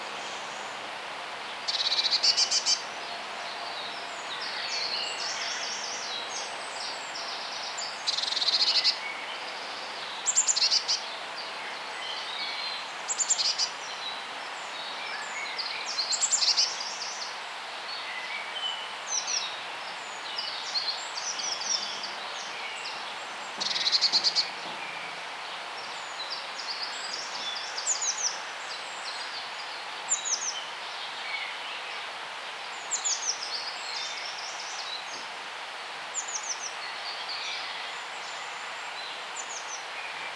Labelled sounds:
Eurasian Blue Tit (Cyanistes caeruleus)
- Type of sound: call